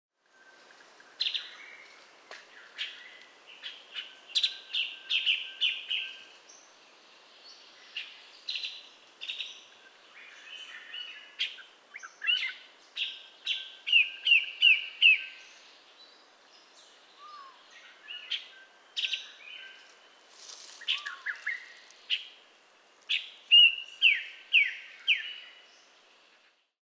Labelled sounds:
Sharpe's Greenbul (Phyllastrephus alfredi)
- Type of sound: song
- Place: Chowo forest, Nyika NP, Zambia
- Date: 2017-12-09 08:15